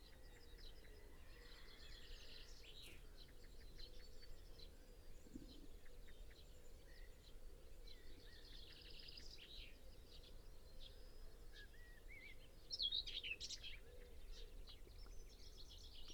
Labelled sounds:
Common Whitethroat (Curruca communis)
- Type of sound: song